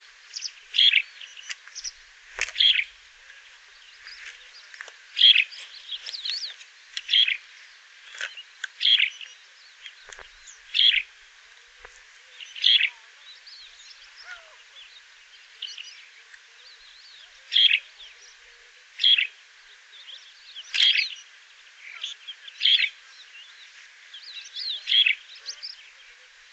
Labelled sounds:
Great Grey Shrike (Lanius excubitor)
- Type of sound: call
- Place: Tafingoult, Morocco
- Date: 2013-03-11 9:30